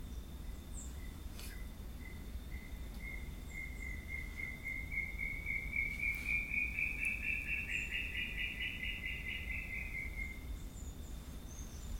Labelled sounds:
Brown Tinamou (Crypturellus obsoletus)
- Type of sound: song
- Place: Jundiaí, São Paulo, Brazil
- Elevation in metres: 1000
- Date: 2019-05-20 08:30